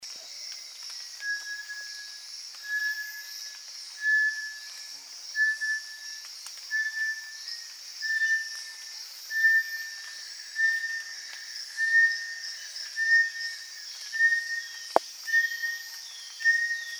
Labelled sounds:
Bartlett's Tinamou (Crypturellus bartletti)
- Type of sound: song
- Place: Reserva Amazonica Lodge, Madre de Dios, Peru
- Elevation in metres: 200
- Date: 2013-12-07 05:00
- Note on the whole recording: Nearly complete natural long song from an unseen bird (at some point dueting with another) on forest floor of low terra firme forest. Just light enough to see, but color was not yet distinguishable